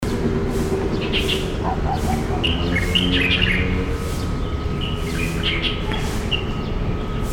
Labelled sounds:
Light-vented Bulbul (Pycnonotus sinensis)
- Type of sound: song
- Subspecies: formosae
- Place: National Cheng Kung University, Tainan, Taiwan
- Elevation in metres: 10
- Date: 2008-03-21 6:37